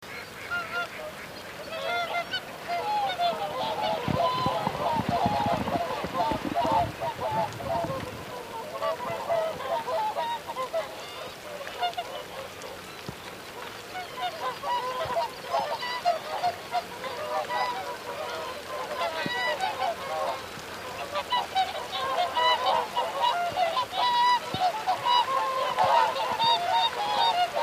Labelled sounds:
Whooper Swan (Cygnus cygnus)
- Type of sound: call
- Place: United Kingdom Cresswell Pond, Northumberland, United Kingdom
- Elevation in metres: 1
- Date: 2010-11-14 17:00